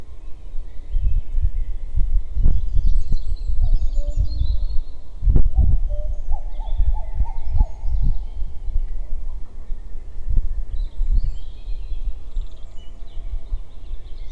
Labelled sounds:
Common Cuckoo (Cuculus canorus)
- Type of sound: song
- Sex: male
- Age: adult
- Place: Bishops Wood, near Chipnall, Shropshire/Staffordshire, England, United Kingdom
- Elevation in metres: 140
- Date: 2021-05-13 21:00